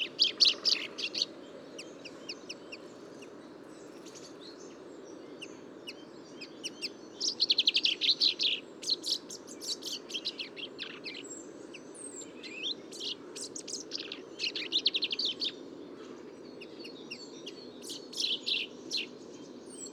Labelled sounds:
Common Chaffinch (Fringilla coelebs)
- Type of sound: song